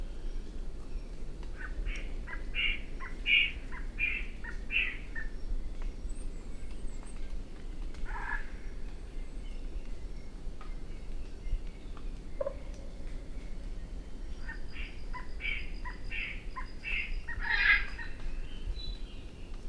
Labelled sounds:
Grey Antbird (Cercomacra cinerascens)
- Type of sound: song
- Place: Tapirapé Aquirí National Forest, Brazil
- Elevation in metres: 220
- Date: 2021-08-09 07:30